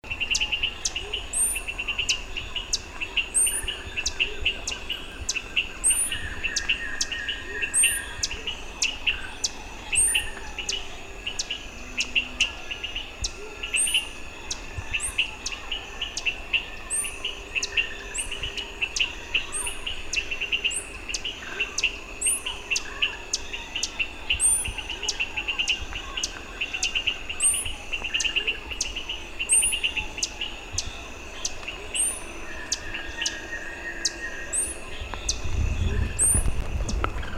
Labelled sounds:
Paradise Tanager (Tangara chilensis)
- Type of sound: flight call, song
- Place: Rio Branco, Acre, Brazil
- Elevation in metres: 170
- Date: 2013-10-10 09:00